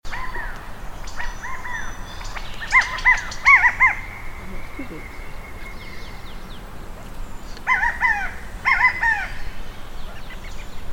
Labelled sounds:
California Quail (Callipepla californica)
- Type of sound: call, song
- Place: Royal Roads University, Colwood, Vancouver Island, BC, Canada
- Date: 2012-07-18 08:00